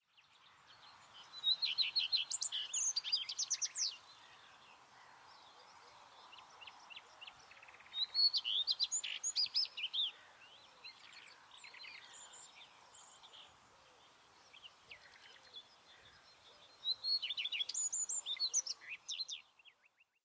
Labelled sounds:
Common Redstart (Phoenicurus phoenicurus)
- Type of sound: song
- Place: Plan-d'Aups-Sainte-Baume, Var, Provence-Alpes-Côte d'Azur, France
- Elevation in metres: 650
- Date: 2015-04-18 08:00